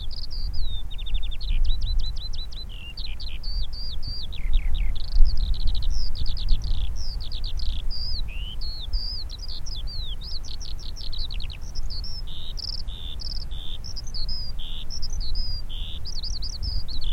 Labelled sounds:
Eurasian Skylark (Alauda arvensis)
- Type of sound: song